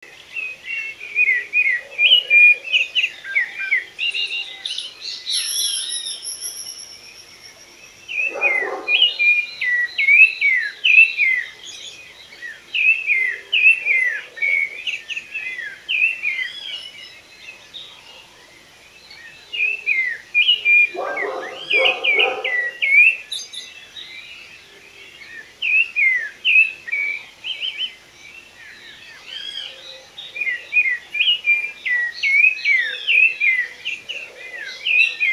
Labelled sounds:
Rufous-bellied Thrush (Turdus rufiventris)
- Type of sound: song
- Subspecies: rufiventris
- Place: Pelotas, Pelotas, Rio Grande do Sul, Brazil
- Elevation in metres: 10
- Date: 2015-10-05 05:30